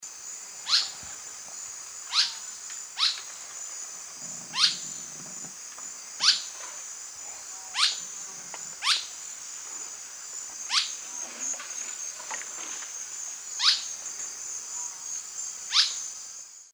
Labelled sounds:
Para Foliage-gleaner (Automolus paraensis)
- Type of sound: call
- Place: Cristalino Jungle Lodge, MT, Brazil
- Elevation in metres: 250
- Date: 1997-09-01 08:08
- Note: Low down in thick vegetation by river